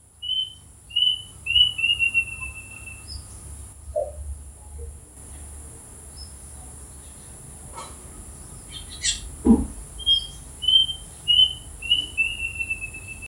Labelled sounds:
Plaintive Cuckoo (Cacomantis merulinus)
- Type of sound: song
- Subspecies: threnodes
- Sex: male
- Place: Stapok area of Batu Kawa, Bahagian Kuching, Sarawak, Malaysia
- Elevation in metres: 20
- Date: 2018-10-31 08:24
- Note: Bird was most likely calling from dense undergrowth near a construction site by the road, same bird as XC441026 and XC441027, though may be the same bird recorded last time in XC435906 and also XC437111